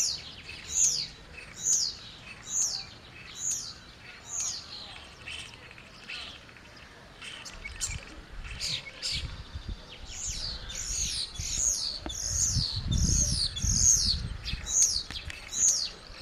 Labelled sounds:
Common Starling (Sturnus vulgaris)
- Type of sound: song